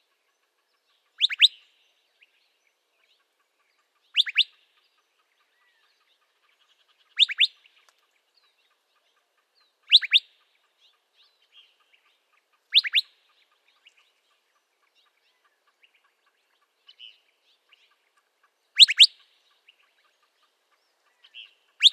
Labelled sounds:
Curve-billed Thrasher (Toxostoma curvirostre)
- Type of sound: call